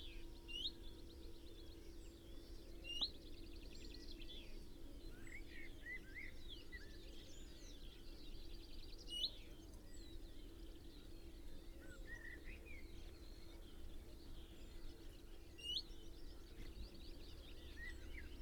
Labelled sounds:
Willow Warbler (Phylloscopus trochilus)
- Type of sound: call